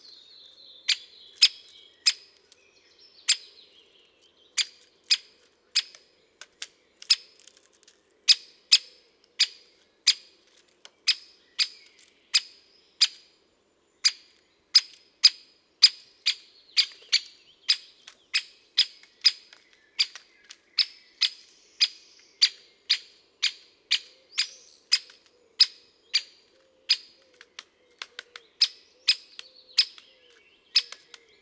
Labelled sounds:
Great Spotted Woodpecker (Dendrocopos major)
- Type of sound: call